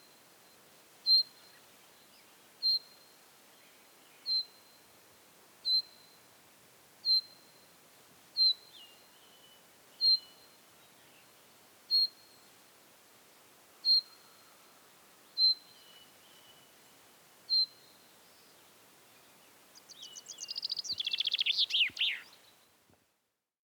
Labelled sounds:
Common Chaffinch (Fringilla coelebs)
- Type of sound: call